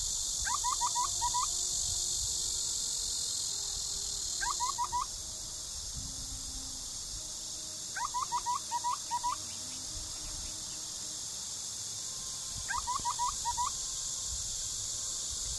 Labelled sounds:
Taiwan Scimitar Babbler (Pomatorhinus musicus)
- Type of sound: song